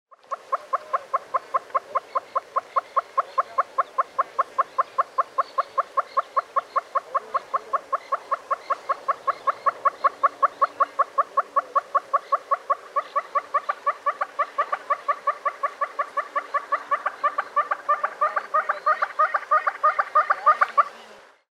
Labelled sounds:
Northern Red-billed Hornbill (Tockus erythrorhynchus)
- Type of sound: song
- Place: South of Yabello, Ethiopia
- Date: 2015-12-15 15:00